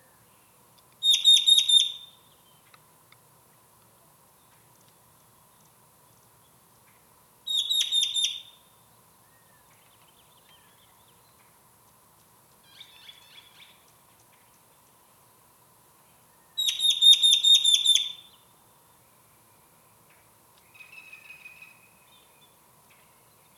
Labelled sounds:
Great-tailed Grackle (Quiscalus mexicanus)
- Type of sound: song